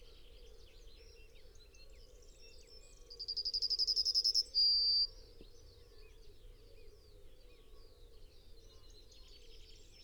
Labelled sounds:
Yellowhammer (Emberiza citrinella)
- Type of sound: song